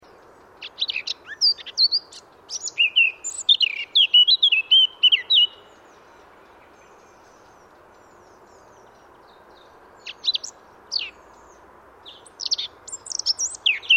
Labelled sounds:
Eurasian Blackcap (Sylvia atricapilla)
- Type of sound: song
- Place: Coll del Bruc, Anoia, Catalunya, Spain
- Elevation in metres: 650
- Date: 2016-06-23 08:06